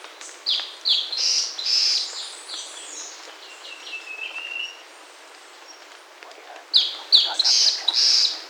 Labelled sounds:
Streak-headed Antbird (Drymophila striaticeps)
- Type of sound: song
- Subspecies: st
- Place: Cabañas San Isidro, Cosanga, Quijos, Napo, Ecuador
- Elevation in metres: 2100
- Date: 2002-11-17 00:00